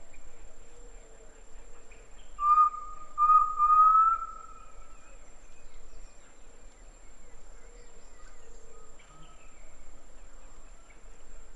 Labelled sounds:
Undulated Tinamou (Crypturellus undulatus)
- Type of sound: song